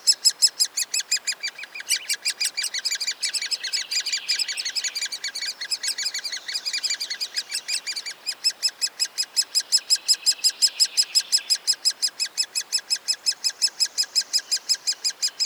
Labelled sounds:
Great Spotted Woodpecker (Dendrocopos major)
- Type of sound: begging call